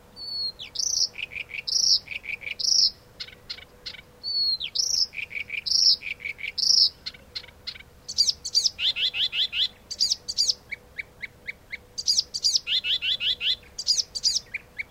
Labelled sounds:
Blyth's Reed Warbler (Acrocephalus dumetorum)
- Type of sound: song